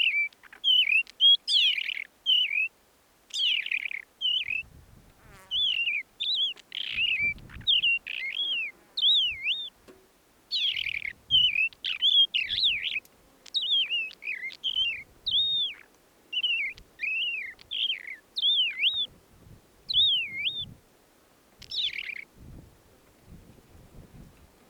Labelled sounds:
Sooty Chat (Myrmecocichla nigra)
- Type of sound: song